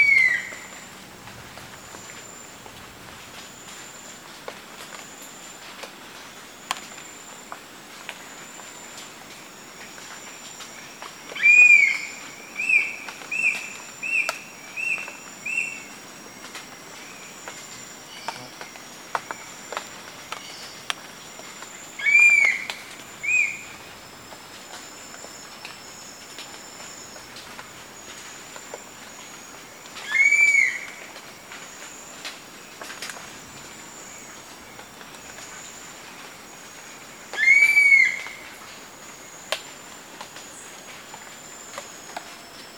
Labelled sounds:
Plumbeous Hawk (Cryptoleucopteryx plumbea)